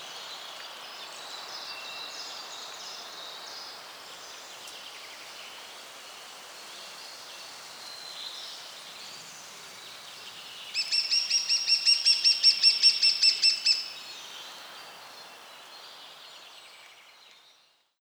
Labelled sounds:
Lesser Spotted Woodpecker (Dryobates minor)
- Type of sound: song